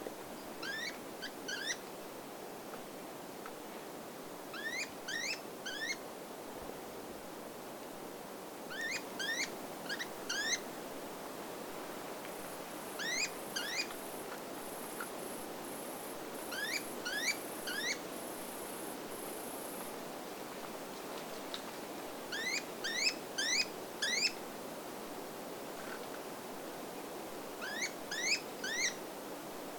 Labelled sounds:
Black-throated Tody-Tyrant (Hemitriccus granadensis)
- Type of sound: call
- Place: Reserva Tapichalaca, Zamora Chinchipe, Ecuador
- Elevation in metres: 2500
- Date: 2019-11-15 00:00